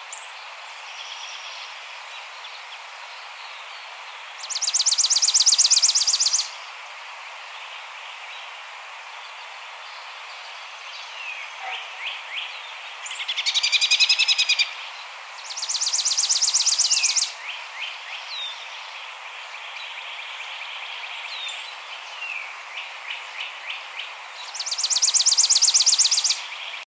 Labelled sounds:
Chipping Sparrow (Spizella passerina)
- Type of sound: song